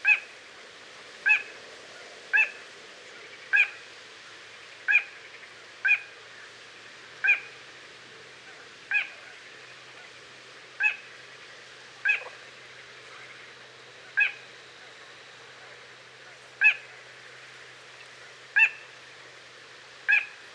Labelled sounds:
Little Crake (Zapornia parva)
- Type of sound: song